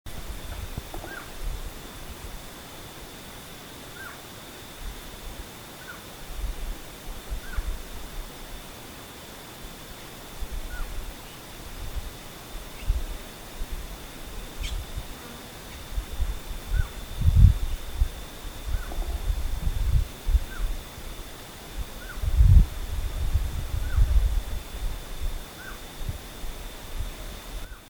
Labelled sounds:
Amazonian Antshrike (Thamnophilus amazonicus)
- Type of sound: call
- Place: El Diamante de las Aguas, San José del Guaviare, Guaviare, Colombia
- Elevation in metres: 220
- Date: 2013-08-01 10:00